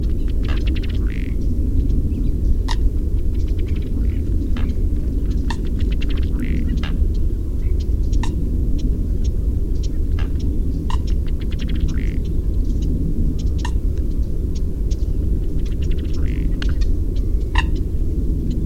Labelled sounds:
Ruddy Duck (Oxyura jamaicensis)
- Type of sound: song
- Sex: male
- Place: Mexico City, Federal District, laguna de San Gregorio Atpulco, Mexico
- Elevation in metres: 2200
- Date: 2014-01-22 10:30
- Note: distance from recorder